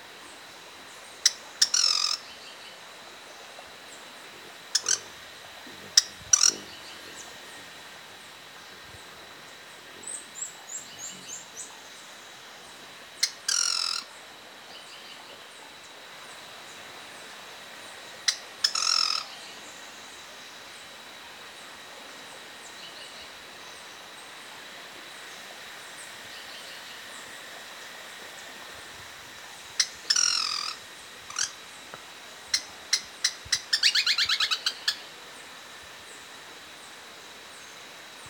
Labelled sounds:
Black-and-white Tody-Flycatcher (Poecilotriccus capitalis)